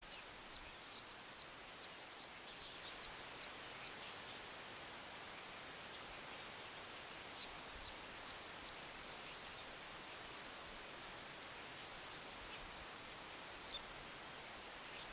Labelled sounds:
Graceful Prinia (Prinia gracilis)
- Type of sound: song
- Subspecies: hufufae
- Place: Madinatal Umran, Al-Ahsa, Eastern Province, Saudi Arabia
- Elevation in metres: 110
- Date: 2021-07-02 05:30